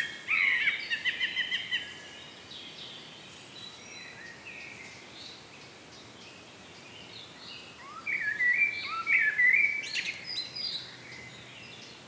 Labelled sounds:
Common Blackbird (Turdus merula)
- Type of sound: song